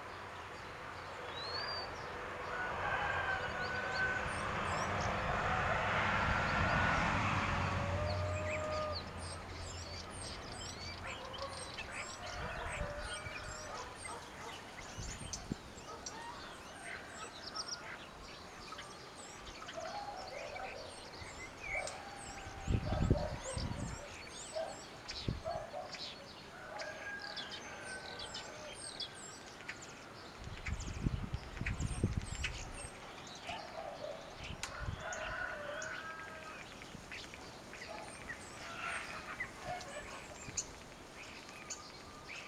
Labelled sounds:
Common Starling (Sturnus vulgaris)
- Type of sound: song